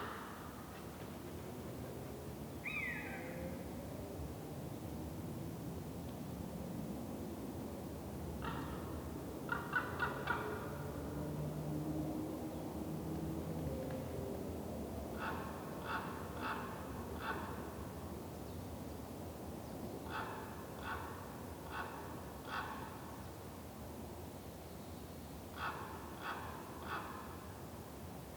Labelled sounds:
Northern Raven (Corvus corax)
- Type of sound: call